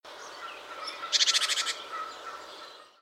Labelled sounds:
Great Tit (Parus major)
- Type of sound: call
- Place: Geel, Antwerpen, Vlaanderen, Belgium
- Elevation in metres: 20
- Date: 2021-03-08 18:35